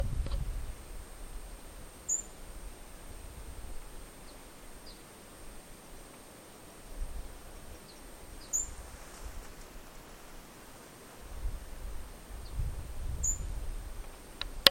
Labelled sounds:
Buffy Helmetcrest (Oxypogon stuebelii)
- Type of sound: call
- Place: Los Nevados paramo, Colombia
- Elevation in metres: 3400
- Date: 2016-02-01 16:30